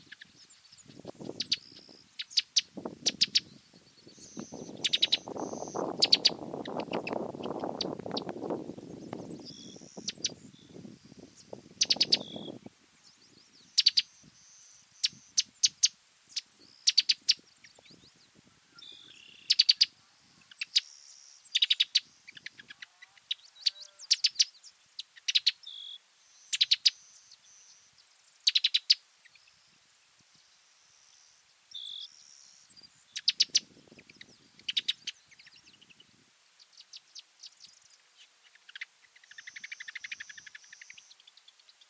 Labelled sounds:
Sedge Wren (Cistothorus stellaris)
- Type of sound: call